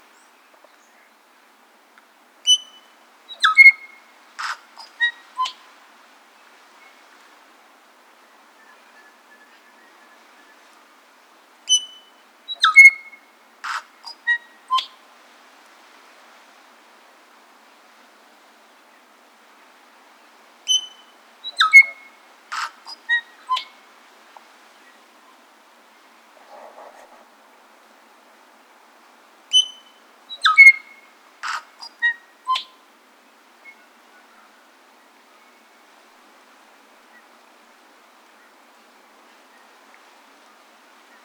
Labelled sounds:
Tui (Prosthemadera novaeseelandiae)
- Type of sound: song
- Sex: male
- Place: Oban, Southland District, Southland, New Zealand
- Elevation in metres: 10
- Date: 2014-01-11 20:00